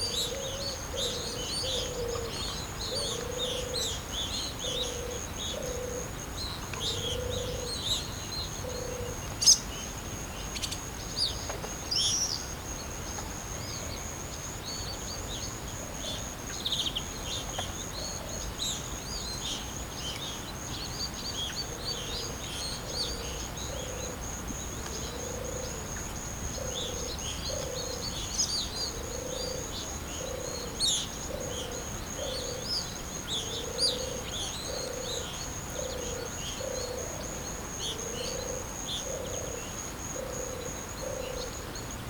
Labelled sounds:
Common Swift (Apus apus)
- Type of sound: flight call